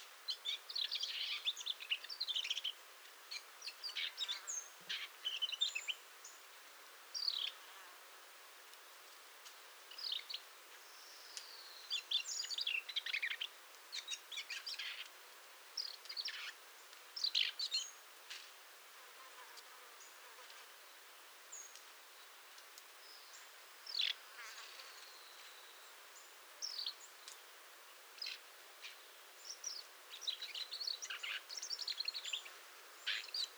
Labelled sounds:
House Wren (Troglodytes aedon)